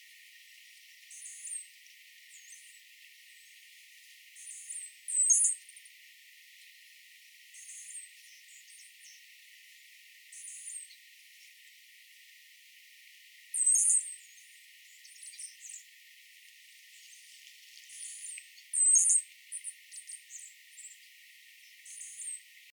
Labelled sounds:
Uniform Finch (Haplospiza unicolor)
- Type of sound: song